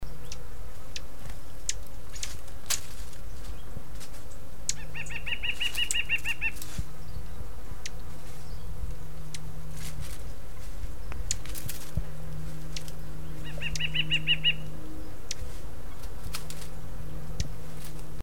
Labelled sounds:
Baird's Junco (Junco bairdi)
- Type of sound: call
- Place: Sierra Los Pinos above San Antonio de la Sierra, Baja Sur, Mexico
- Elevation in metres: 1600
- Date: 2007-03-20 10:30
- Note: GPS 23° 36.210’ 109° 55.556’